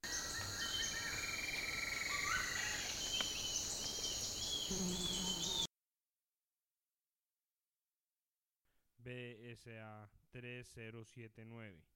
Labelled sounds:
Scaly-breasted Woodpecker (Celeus grammicus)
- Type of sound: song
- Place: Caquetá, Solano, PNN Chiribiquete, Cuñaré, Colombia
- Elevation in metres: 350
- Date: 2000-01-11